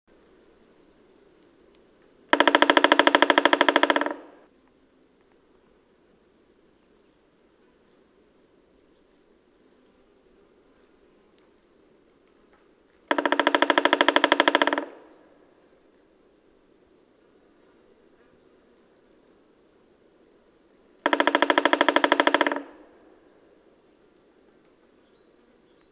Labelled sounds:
Eurasian Three-toed Woodpecker (Picoides tridactylus)
- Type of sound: drumming
- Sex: male
- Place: Tivedens National Park, Västergötland, Sweden
- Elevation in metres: 170
- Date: 2013-09-08 07:39